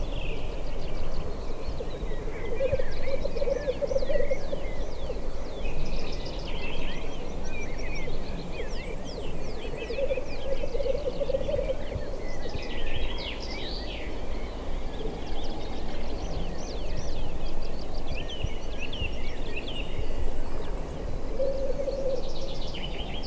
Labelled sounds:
Black Grouse (Lyrurus tetrix)
- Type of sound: song
- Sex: male
- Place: Stožec, Prachatice, Jihočeský kraj, Czech Republic
- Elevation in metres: 750
- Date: 2018-04-14 08:00